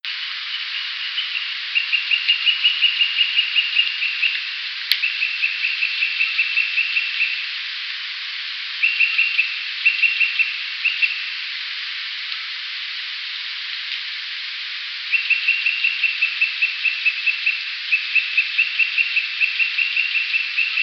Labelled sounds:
Eurasian Nuthatch (Sitta europaea)
- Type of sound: call
- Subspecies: asiatica
- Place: Baikal Ringing Station, Tankhoy, Irkutsk, Russian Federation
- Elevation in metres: 440
- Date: 2018-06-09 14:21